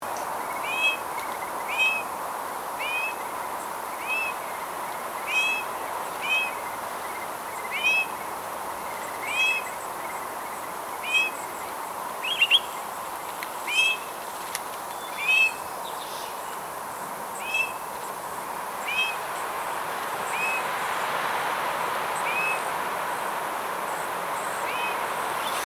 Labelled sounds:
Pine Grosbeak (Pinicola enucleator)
- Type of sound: call
- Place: Tahoe Meadows, Washoe County, NV, United States
- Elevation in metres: 2600
- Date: 2020-07-04 14:30